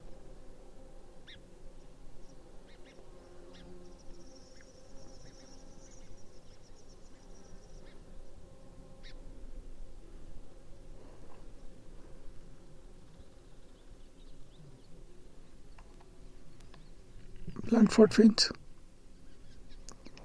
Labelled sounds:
Blanford's Snowfinch (Pyrgilauda blanfordi)
- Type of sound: begging call, call
- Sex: female, male
- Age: adult, juvenile
- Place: Tsokar, India
- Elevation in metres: 4600
- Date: 2023-08-13 10:30